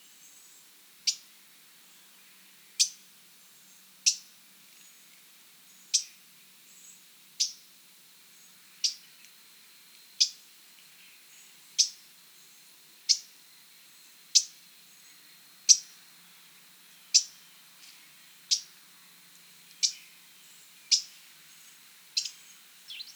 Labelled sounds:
Mourning Warbler (Geothlypis philadelphia)